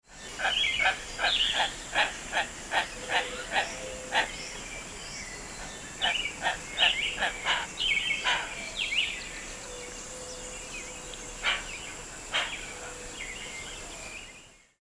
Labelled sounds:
Hoatzin (Opisthocomus hoazin)
- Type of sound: call
- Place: Cocha Machuwasi, Manu, Madre de Dios, Peru
- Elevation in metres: 480
- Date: 2016-12-27
- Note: soft contact calls